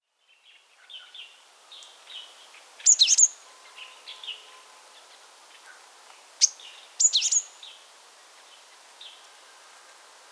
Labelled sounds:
Japanese Tit (Parus minor)
- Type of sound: alarm call, song
- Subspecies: commixtus
- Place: 武宣马鞍山公园, Laibin, Guangxi, China
- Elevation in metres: 5
- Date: 2023-01-18 15:04
- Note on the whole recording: bird calling from the side of the road in a tree, bluer back with little green